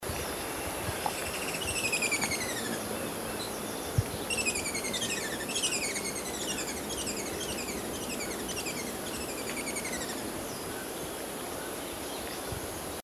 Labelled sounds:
Peruvian Racket-tail (Ocreatus peruanus)
- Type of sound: call
- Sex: male
- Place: Napo: km 11.6 Narupa-Loreto road, Ecuador
- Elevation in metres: 1350
- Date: 2005-03-28 06:50